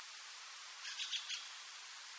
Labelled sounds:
Ring Ouzel (Turdus torquatus)
- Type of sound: nocturnal flight call
- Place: Bremerhaven, Bremen, Germany
- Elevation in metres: 10
- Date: 2021-05-02 03:45